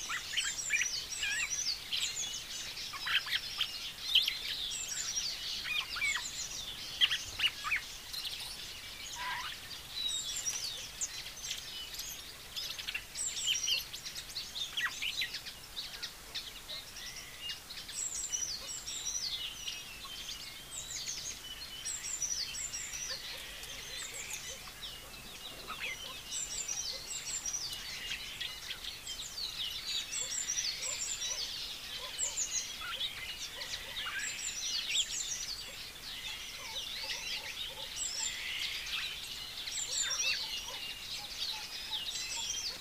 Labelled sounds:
Song Thrush (Turdus philomelos)
- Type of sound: subsong